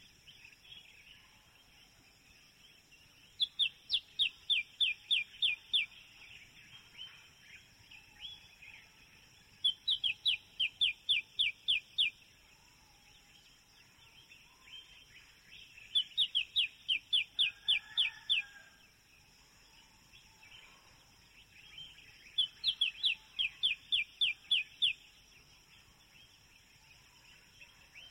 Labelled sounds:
Splendid Sunbird (Cinnyris coccinigastrus)
- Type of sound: song